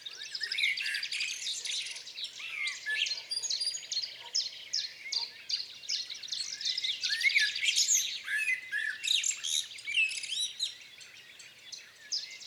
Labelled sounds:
Common Blackbird (Turdus merula)
- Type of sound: song